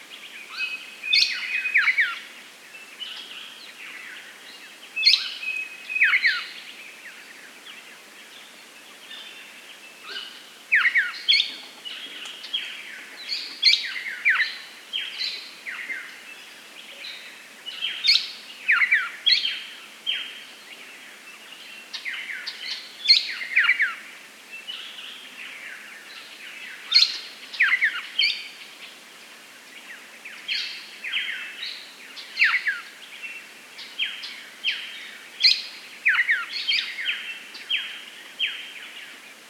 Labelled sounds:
White-plumed Honeyeater (Ptilotula penicillata)
- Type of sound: dawn song